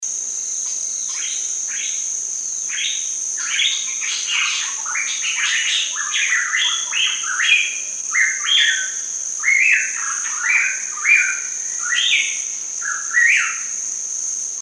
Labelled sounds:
Northern Variable Pitohui (Pitohui kirhocephalus)
- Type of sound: song
- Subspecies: meyeri
- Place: Wewak, East Sepik Province, Papua New Guinea
- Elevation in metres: 380
- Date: 1990-07-30 07:00